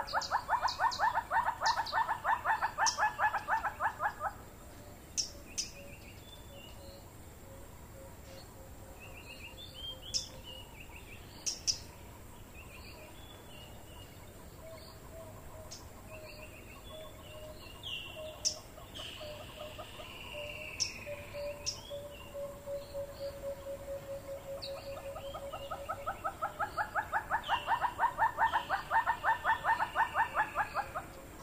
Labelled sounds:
Southern Yellow-billed Hornbill (Tockus leucomelas)
- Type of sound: call